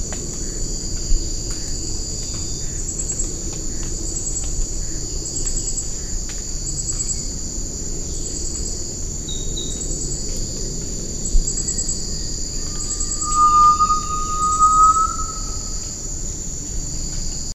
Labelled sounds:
Grey-legged Tinamou (Crypturellus duidae)
- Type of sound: song